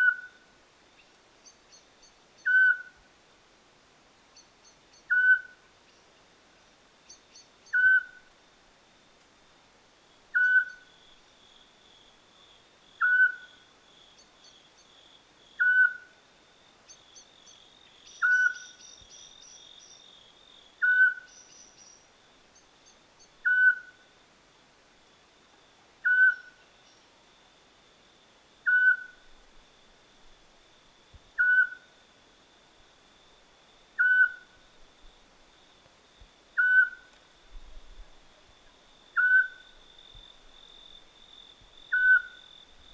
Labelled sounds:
Eurasian Scops Owl (Otus scops)
- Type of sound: call